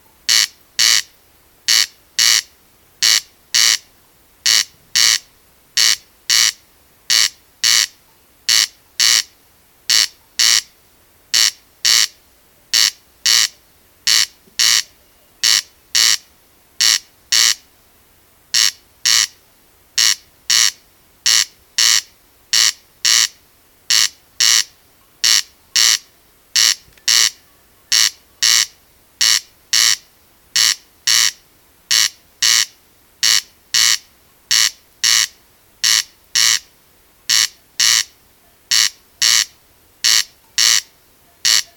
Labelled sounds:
Corn Crake (Crex crex)
- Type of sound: song